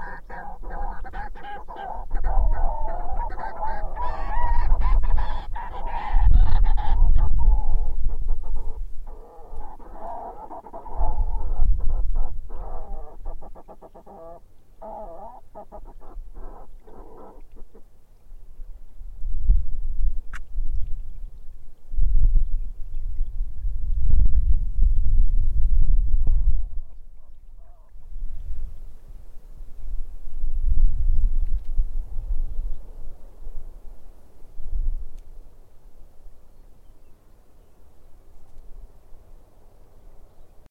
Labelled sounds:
Antarctic Prion (Pachyptila desolata)